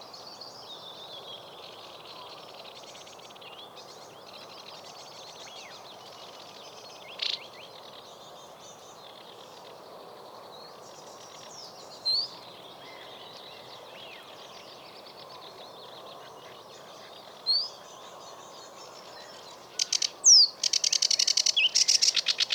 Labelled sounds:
Sedge Warbler (Acrocephalus schoenobaenus)
- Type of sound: song